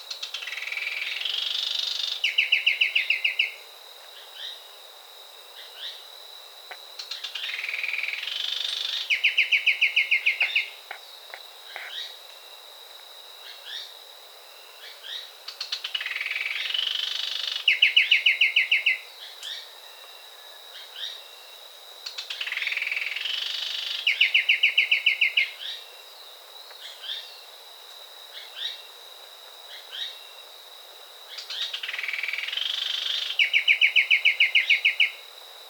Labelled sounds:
Trilling Gnatwren (Ramphocaenus melanurus)
- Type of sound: song